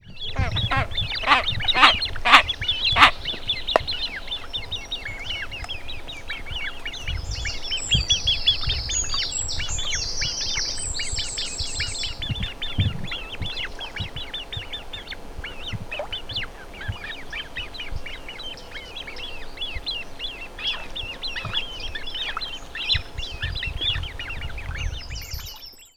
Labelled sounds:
Great Crested Grebe (Podiceps cristatus)
- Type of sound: alarm call, call
- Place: Broadland (near Strumpshaw), Norfolk, England, United Kingdom
- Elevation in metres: 0
- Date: 2017-06-10 07:00